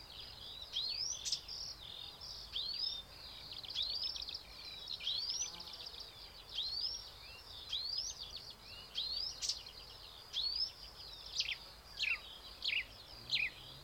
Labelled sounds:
Marsh Warbler (Acrocephalus palustris)
- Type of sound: song